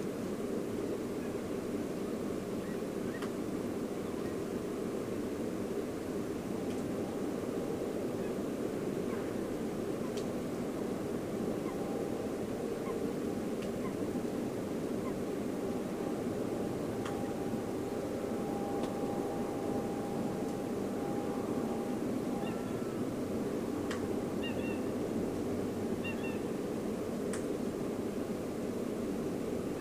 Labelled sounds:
Eurasian Coot (Fulica atra)